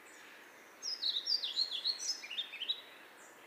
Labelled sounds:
European Pied Flycatcher (Ficedula hypoleuca)
- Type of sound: song
- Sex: male
- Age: adult
- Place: Henningsdorfer Wiesen, Oberhavel (near Hennigsdorf), Brandenburg, Germany
- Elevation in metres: 30
- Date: 2022-05-15 07:00